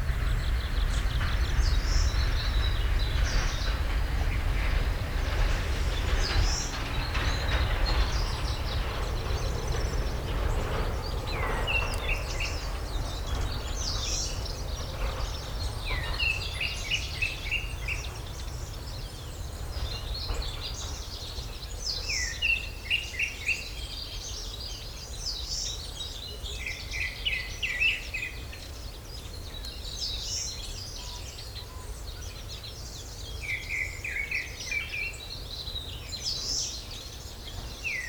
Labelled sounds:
Grey-backed Thrush (Turdus hortulorum)
- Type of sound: song